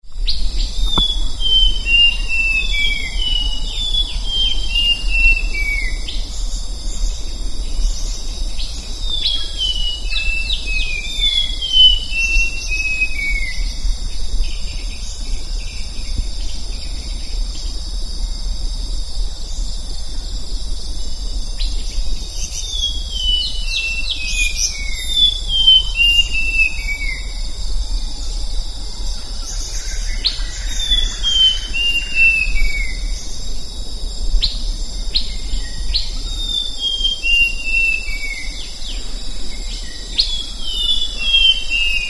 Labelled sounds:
Moustached Babbler (Malacopteron magnirostre)
- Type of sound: song
- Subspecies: magnirostre
- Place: Johor, Panti Forest Reserve, Ridge Trail, Malaysia
- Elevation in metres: 24
- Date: 2010-10-25 06:58
- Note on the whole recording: Three birds, duetting, after playback